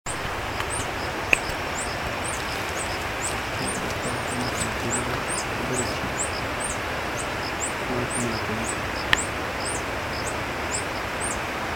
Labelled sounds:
Grey-chinned Hermit (Phaethornis griseogularis)
- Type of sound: song
- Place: San Luis de Gaceno_Cuchilla de San Agustin, Colombia
- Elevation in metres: 1200
- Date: 2010-11-11 08:00